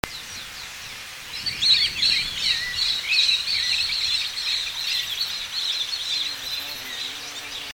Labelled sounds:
Biscutate Swift (Streptoprocne biscutata)
- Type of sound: flight call
- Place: Chapada Diamantina. Lençóis/Capão trail, Brazil
- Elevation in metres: 1000
- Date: 2001-11-24 06:58